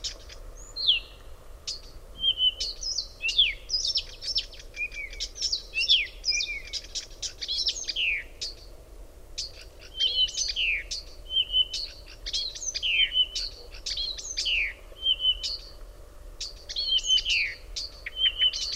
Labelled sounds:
Blyth's Reed Warbler (Acrocephalus dumetorum)